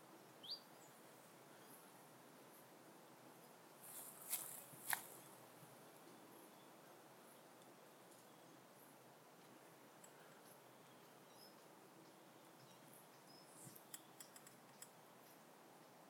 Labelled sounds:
Eurasian Blackcap (Sylvia atricapilla)